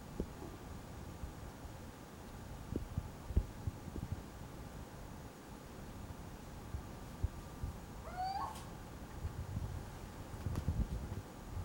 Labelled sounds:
Little Owl (Athene noctua)